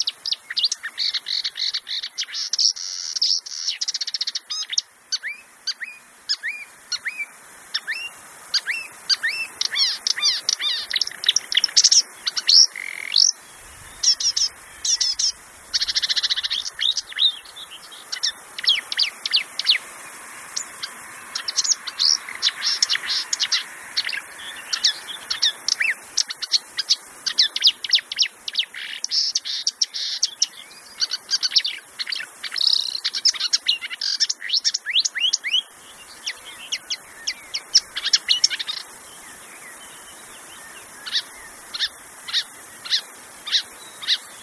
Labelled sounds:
Marsh Warbler (Acrocephalus palustris)
- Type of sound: song